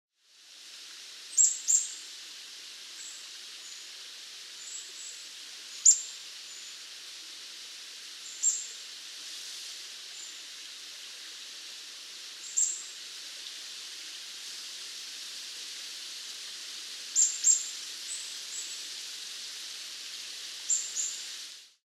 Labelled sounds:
Spotted Barbtail (Premnoplex brunnescens)
- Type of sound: call
- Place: Altos del Maria area, Panama
- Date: 2015-02-27 7:00